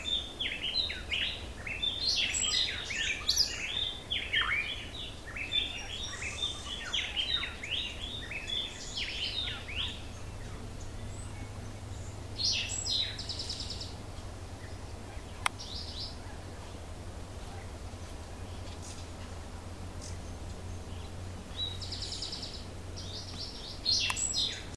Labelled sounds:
Orange-billed Nightingale-Thrush (Catharus aurantiirostris)
- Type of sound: song